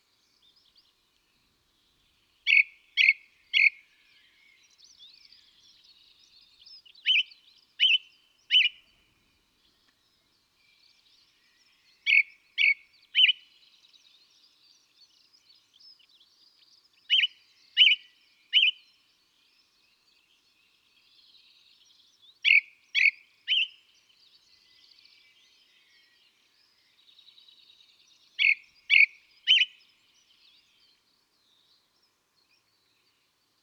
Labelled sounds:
Ring Ouzel (Turdus torquatus)
- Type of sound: song